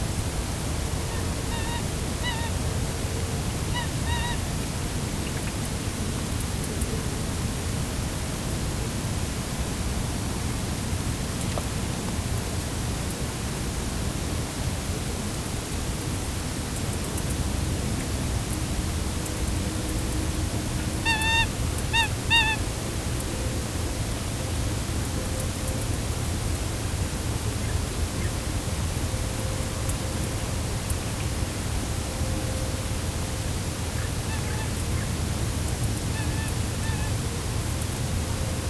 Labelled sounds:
Eurasian Coot (Fulica atra)
- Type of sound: flight call, nocturnal flight call
- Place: Parc de Saint-Cloud (near Saint-Cloud), Hauts-de-Seine, Île-de-France, France
- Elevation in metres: 130
- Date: 2019-08-10 00:00